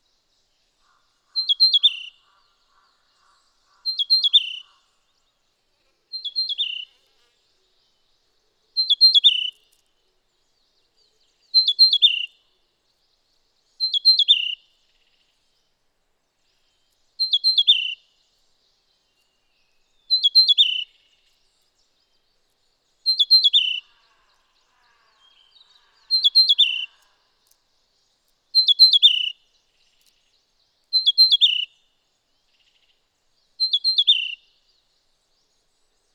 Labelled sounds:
Rufous-naped Tit (Periparus rufonuchalis)
- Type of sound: song
- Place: Yusmarg, Jammu and Kashmir, India
- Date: 2019-06-26 6:05